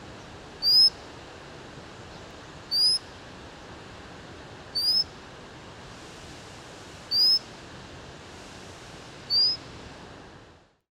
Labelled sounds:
White-capped Redstart (Phoenicurus leucocephalus)
- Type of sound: call